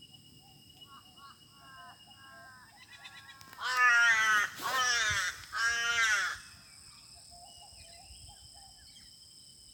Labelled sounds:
Torresian Crow (Corvus orru)
- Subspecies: cecilae
- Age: adult
- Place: Muirhead, City of Darwin, Northern Territory, Australia
- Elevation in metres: 20
- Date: 2021-12-04 07:22